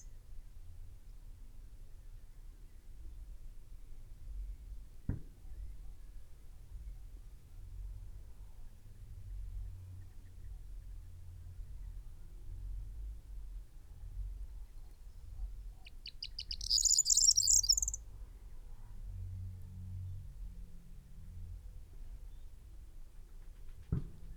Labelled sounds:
Corn Bunting (Emberiza calandra)
- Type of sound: song